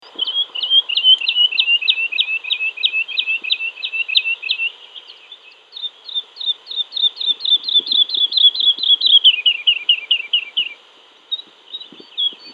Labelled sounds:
Woodlark (Lullula arborea)
- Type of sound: song
- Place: Sweden N Rönna, Enköping, Uppland, Sweden
- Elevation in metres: 30
- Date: 2011-05-07 10:00